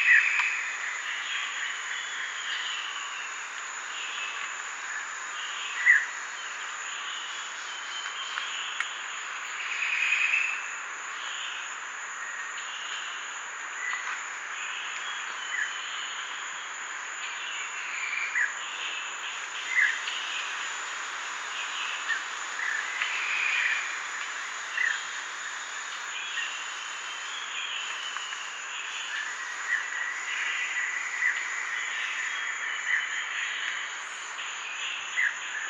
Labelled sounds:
White-fronted Manakin (Lepidothrix serena)
- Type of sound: call
- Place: access rd to Brownsweg summit and HQ, Brokopondo District, Suriname
- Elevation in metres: 460
- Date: 2019-08-06 06:45